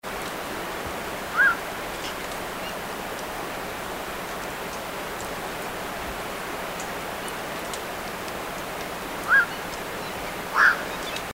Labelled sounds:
Black-crowned Night Heron (Nycticorax nycticorax)
- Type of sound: call
- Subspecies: hoactli
- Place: Dhikala Forest Rest House, Jim Corbett National Park, Uttaranchal, India
- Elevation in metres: 600
- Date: 2011-03-05
- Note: At least two birds flying around over the Kosi River